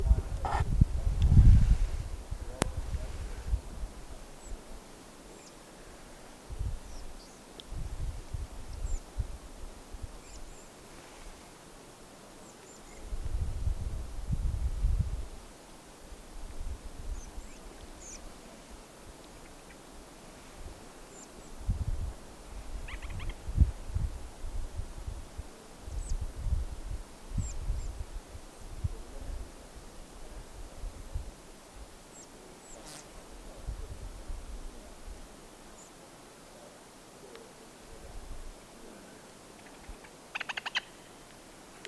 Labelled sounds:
Tristan Thrush (Turdus eremita)
- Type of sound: call
- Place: Tristan da Cunha, United Kingdom
- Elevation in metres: 260
- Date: 2016-04-08 13:00
- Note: Unsure of other call in recording